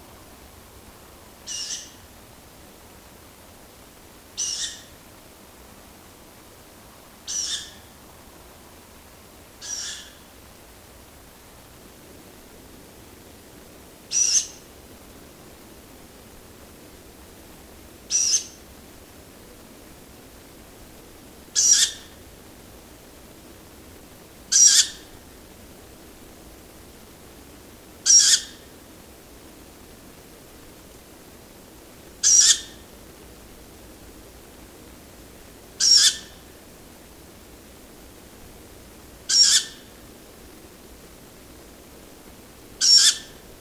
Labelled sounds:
Tawny Owl (Strix aluco)
- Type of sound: begging call